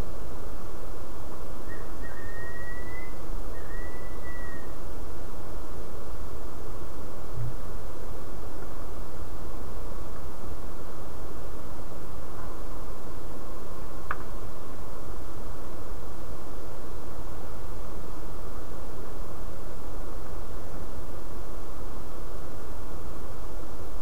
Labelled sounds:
Western Striolated Puffbird (Nystalus obamai)
- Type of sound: song